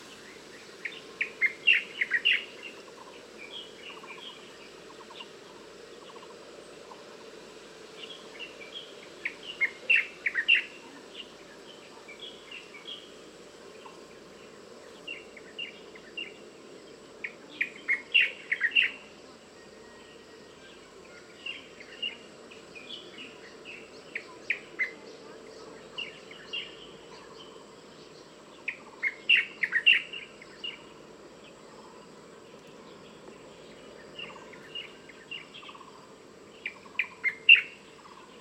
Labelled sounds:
Styan's Bulbul (Pycnonotus taivanus)
- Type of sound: song
- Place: Beinan Cultural Park, Taiwan
- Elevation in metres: 50
- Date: 2020-04-23 06:30